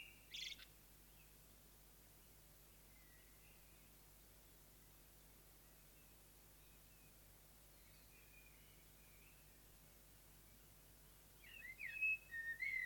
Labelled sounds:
Common Blackbird (Turdus merula)
- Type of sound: dawn song